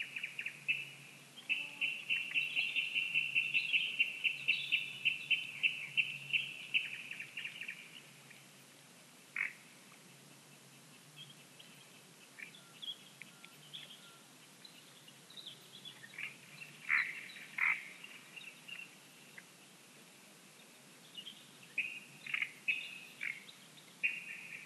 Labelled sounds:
Water Rail (Rallus aquaticus)
- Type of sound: song